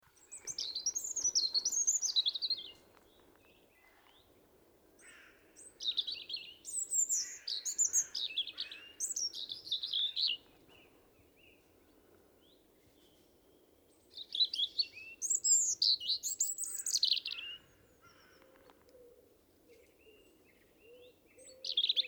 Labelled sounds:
European Robin (Erithacus rubecula)
- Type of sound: song
- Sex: male
- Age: adult
- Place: Helgøya, Ringsaker, Hedmark, Norway
- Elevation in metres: 280
- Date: 2022-04-26 11:13
- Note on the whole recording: Guttural sounds from Hooded crow ( Corvus cornix ) in the background